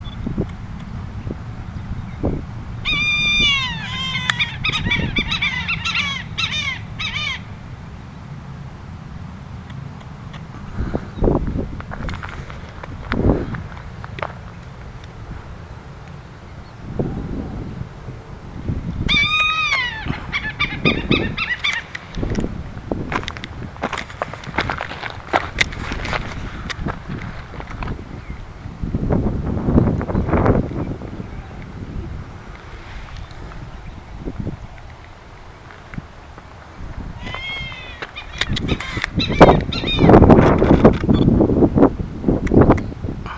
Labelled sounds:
White-tailed Hawk (Geranoaetus albicaudatus)
- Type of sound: flight call
- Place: Jiménez, Lara, Venezuela
- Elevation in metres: 700
- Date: 2011-03-18 11:30